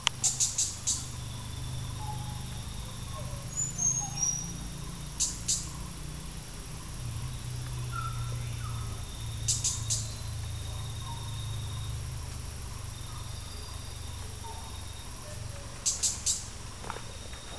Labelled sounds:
Rufous-browed Flycatcher (Anthipes solitaris)
- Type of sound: call, song
- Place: Frasers Hill, Malaysia
- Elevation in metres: 1300
- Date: 2018-06-10 15:30